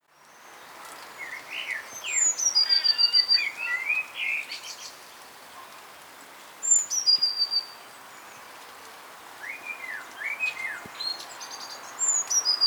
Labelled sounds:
Eurasian Blue Tit (Cyanistes caeruleus)
- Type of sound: song
- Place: Wyken Slough Park, Coventry, West Midlands, England, United Kingdom
- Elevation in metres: 90
- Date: 2018-04-15 15:46